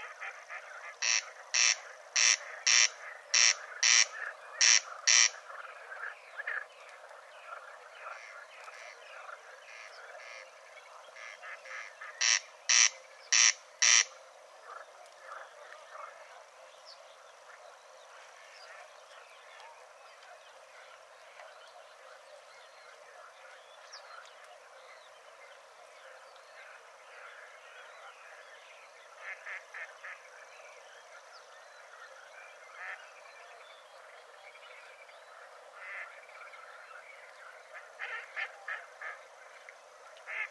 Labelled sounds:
Corn Crake (Crex crex)
- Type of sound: song